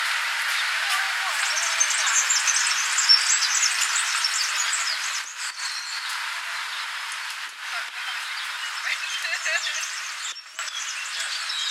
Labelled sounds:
European Serin (Serinus serinus)
- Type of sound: song
- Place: Chania, Crete, Crete Region, Greece
- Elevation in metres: 10
- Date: 2018-04-13 11:05